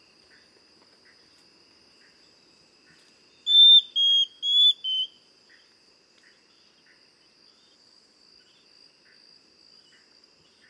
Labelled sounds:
Cordillera Azul Antbird (Myrmoderus eowilsoni)
- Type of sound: song
- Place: Plataforma, San Martin, Peru
- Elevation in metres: 1600
- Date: 2022-11-10 10:30